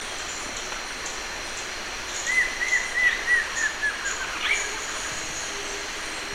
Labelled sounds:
Plain Antvireo (Dysithamnus mentalis)